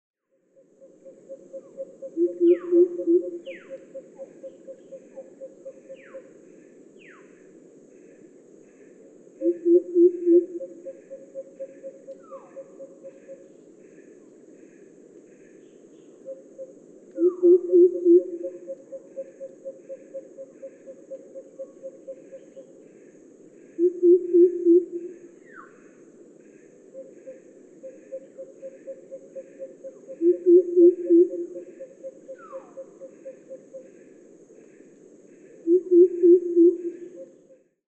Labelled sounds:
Greater Coucal (Centropus sinensis)
- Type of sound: call
- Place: Klias Forest Reserve, Sabah, Borneo, Malaysia
- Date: 2017-02-01 09:00